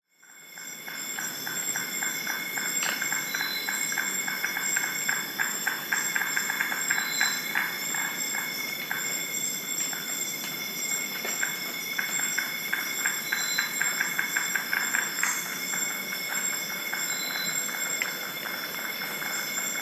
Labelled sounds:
Green-eyed treefrog (Ranoidea serrata)
- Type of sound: advertisement call
- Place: Mona Mona, Mareeba Shire, Queensland, Australia
- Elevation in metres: 440
- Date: 2022-02-09 23:30